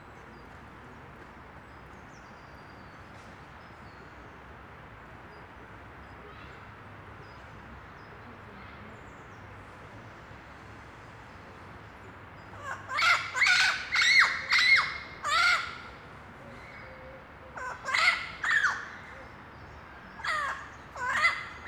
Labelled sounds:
Yellow-headed Amazon (Amazona oratrix)
- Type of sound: call